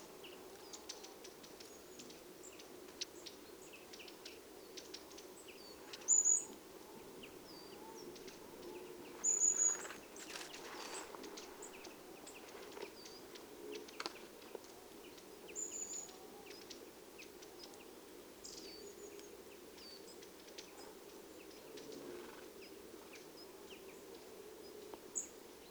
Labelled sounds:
Long-tailed Tit (Aegithalos caudatus)
- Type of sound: call